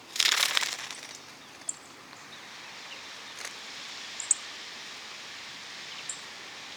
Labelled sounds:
Song Thrush (Turdus philomelos)
- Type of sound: flight call
- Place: Lège-Cap-Ferret, Gironde, Nouvelle-Aquitaine, France
- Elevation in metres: 10
- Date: 2019-10-23 09:00